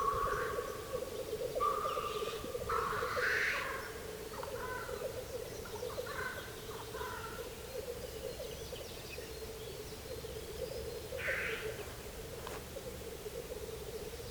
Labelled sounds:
Black Grouse (Lyrurus tetrix)
- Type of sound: song